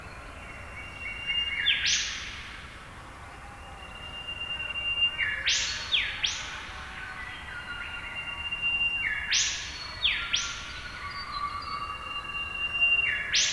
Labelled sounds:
Australian Golden Whistler (Pachycephala pectoralis)
- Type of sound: dawn song
- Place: Second Valley Forest Reserve, Parawa, Yankalilla, South Australia, Australia
- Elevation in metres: 300
- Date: 2022-09-11 06:21
- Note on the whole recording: Several Golden Whistlers at dawn in a plantation pine forest. A brief selective except from a much longer night-to-morning recording. A variety of native Australian bird species inhabit or frequent these plantation pine forests, and seem to enjoy singing at dawn within them. A highly plausible hypothesis is that, apart from the shelter they provide (from direct wind, temperature fluctuations, condensation), they also provide quite remarkable acoustic spaces for singing; rather as when humans enter a vast cavern, or a cathedral, and cannot refrain from calling out or singing, to hear the intrinsic beautiful reverberation of the space. (The Australian Magpies will typically begin their singing hours before first light in the pine forest. The last to begin calling are the Australian Ravens, who tend to drown out everything else due to the intensity of their calls.)